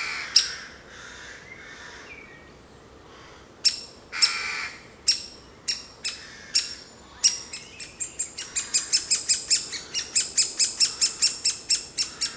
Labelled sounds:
Great Spotted Woodpecker (Dendrocopos major)